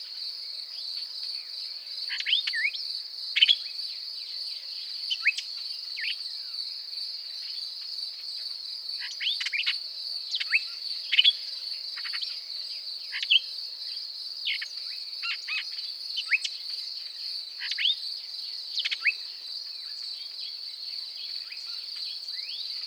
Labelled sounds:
Hooded Oriole (Icterus cucullatus)
- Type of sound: dawn song